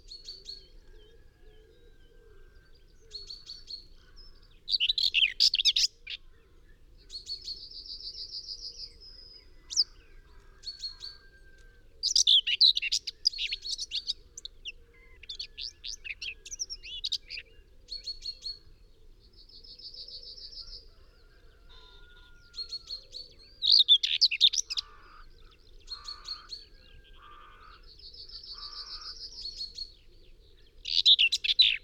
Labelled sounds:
Common Whitethroat (Curruca communis)
- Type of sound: song